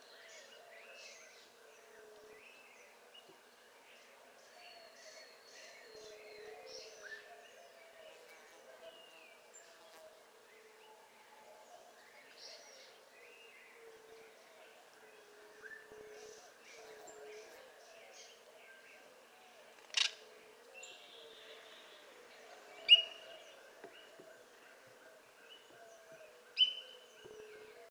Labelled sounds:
Streak-backed Oriole (Icterus pustulatus)
- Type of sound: call